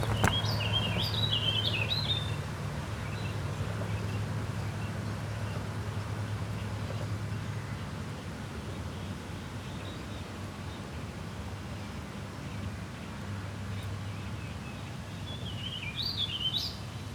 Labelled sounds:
Warbling Vireo (Vireo gilvus)
- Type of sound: song
- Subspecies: gilvus
- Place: 10 (near Bossier City), Bossier Parish, Louisiana, United States
- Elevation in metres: 50
- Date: 2015-05-31 06:29